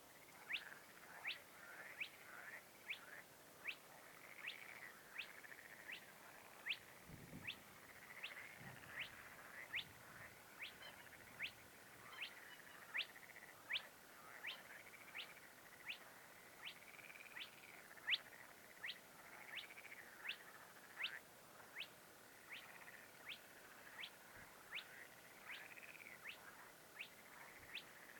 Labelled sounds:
Spotted Crake (Porzana porzana)
- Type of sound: song